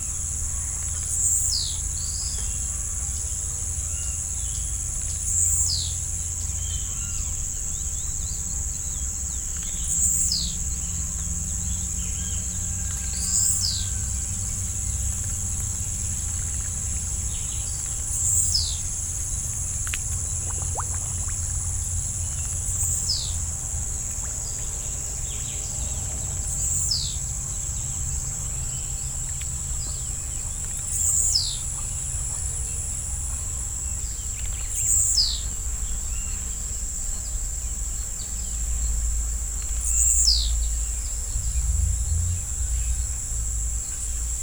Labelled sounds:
Blue-black Grassquit (Volatinia jacarina)
- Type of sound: song